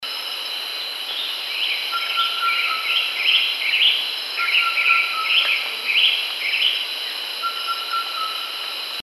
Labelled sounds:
Yellow-bellied Bulbul (Alophoixus phaeocephalus)
- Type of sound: song
- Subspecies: diardi
- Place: Kubah National Park, entrance road, Sarawak, Malaysia
- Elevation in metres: 240
- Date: 2014-02-17 11:08